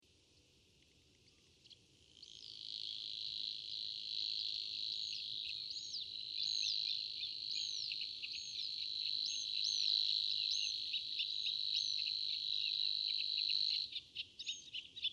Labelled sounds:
Savi's Warbler (Locustella luscinioides)
- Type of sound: song
- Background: (Achtergrond: Kleine Karekiet)
- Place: Saeftinghe, Zeeland, Netherlands
- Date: 2008-05-04 08:25